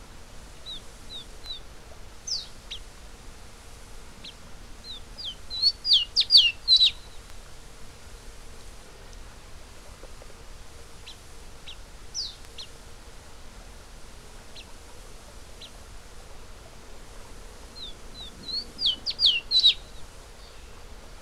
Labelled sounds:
Ruddy-breasted Seedeater (Sporophila minuta)
- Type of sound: song